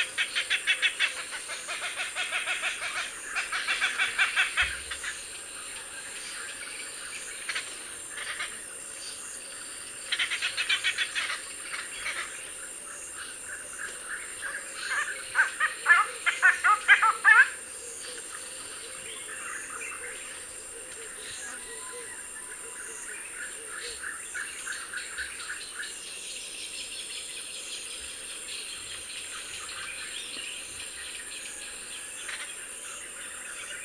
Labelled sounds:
Swamp Palm Bulbul (Thescelocichla leucopleura)